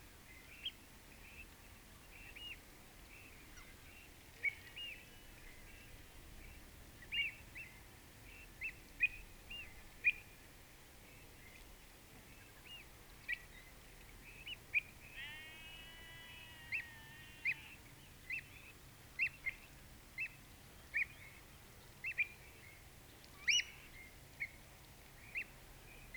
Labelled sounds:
Eurasian Oystercatcher (Haematopus ostralegus)
- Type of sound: song